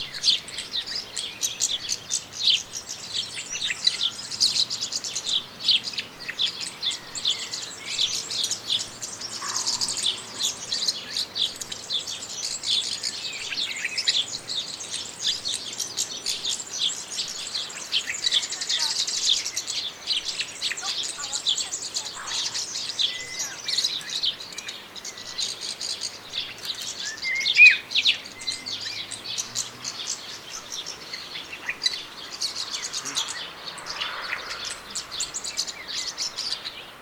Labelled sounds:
Rosy Starling (Pastor roseus)
- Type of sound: song
- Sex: male
- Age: adult
- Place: Venthône, Sierre, Valais, Switzerland
- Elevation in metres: 750
- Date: 2020-06-01 13:30